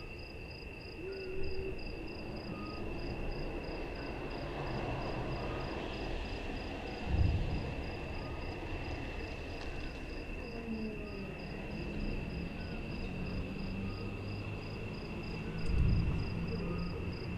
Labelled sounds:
Eurasian Scops Owl (Otus scops)
- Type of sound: song